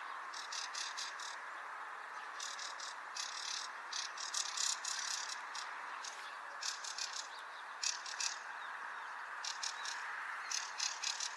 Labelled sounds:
Fieldfare (Turdus pilaris)
- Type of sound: call